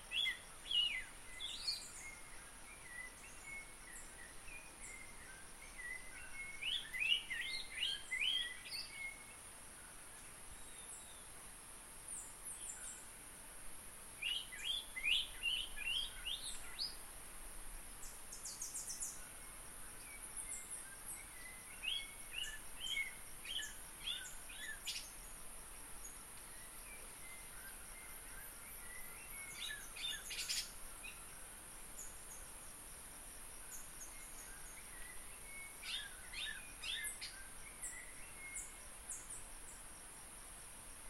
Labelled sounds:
Red-crowned Ant Tanager (Habia rubica)
- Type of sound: begging call